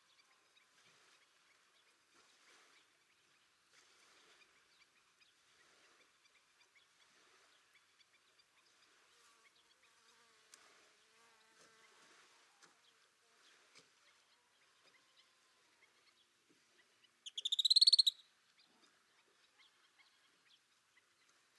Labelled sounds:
Tropical Kingbird (Tyrannus melancholicus)
- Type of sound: song